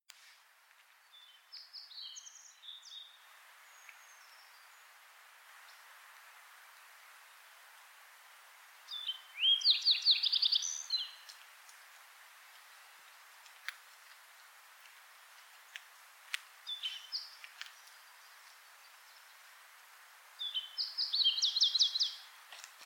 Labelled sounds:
Green-tailed Towhee (Pipilo chlorurus)
- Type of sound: song
- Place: Trail of 100 Giants, Tulare County, California, United States
- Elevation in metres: 1900
- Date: 2017-05-14 14:00